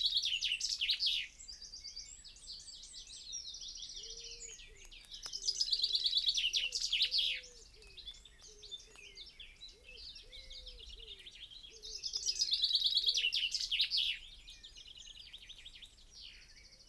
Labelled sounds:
Common Chaffinch (Fringilla coelebs)
- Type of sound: song